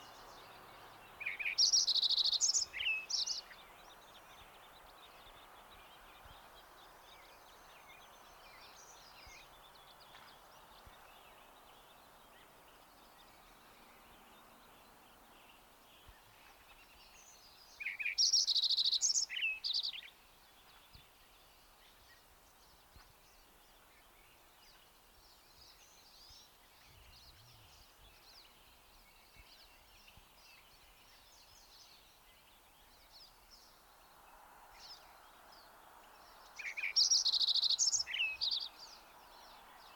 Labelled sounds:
Lincoln's Sparrow (Melospiza lincolnii)
- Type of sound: song
- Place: Irwin, Bonneville County, Idaho, United States
- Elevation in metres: 2000
- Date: 2020-06-27 05:30